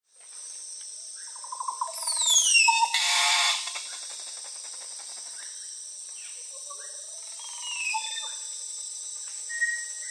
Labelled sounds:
Crested Oropendola (Psarocolius decumanus)
- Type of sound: call, song
- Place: Tipishca Lodge, Madre de Dios, Peru
- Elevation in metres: 220
- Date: 2013-02-20 07:09